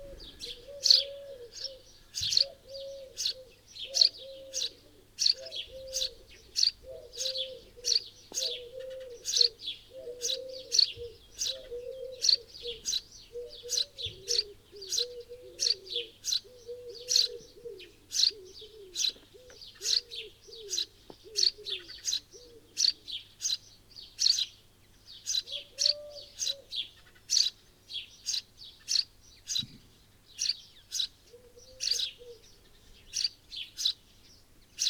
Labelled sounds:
Eurasian Tree Sparrow (Passer montanus)
- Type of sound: call